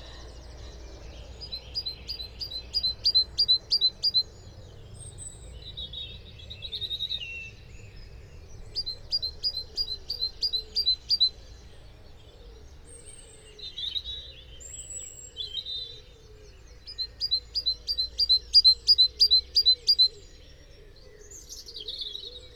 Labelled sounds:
Great Tit (Parus major)
- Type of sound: song